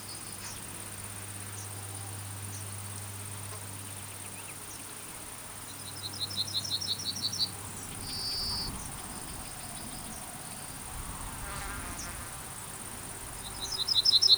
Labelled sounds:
Yellowhammer (Emberiza citrinella)